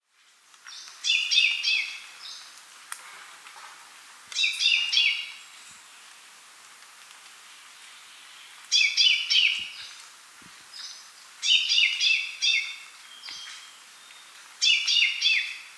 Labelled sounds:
Common Chaffinch (Fringilla coelebs)
- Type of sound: call
- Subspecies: canariensis
- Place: Tenerife (near Los Silos), Santa Cruz de Tenerife, Canarias, Spain
- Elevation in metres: 1000
- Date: 2019-11-08 11:30
- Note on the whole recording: used: normalising, noisefliter, highpassfilter, fader bird was calling in the trees